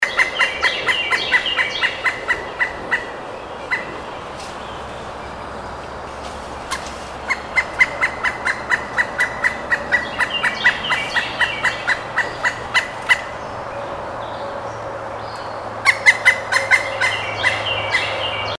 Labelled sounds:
Pileated Woodpecker (Dryocopus pileatus)
- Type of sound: call
- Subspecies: pileatus
- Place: Cove Lake State Park, Caryville, Tenessee, United States
- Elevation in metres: 400
- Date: 2012-05-16
- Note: From a perched bird moving up a tree trunk